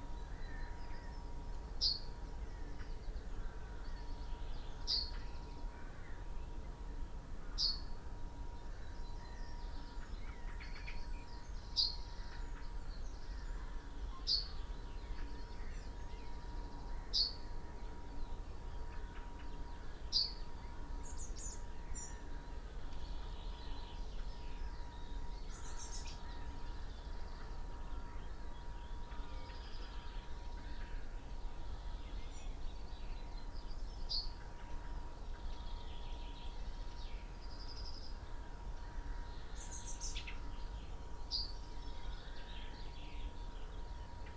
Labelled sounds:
Carrion Crow (Corvus corone)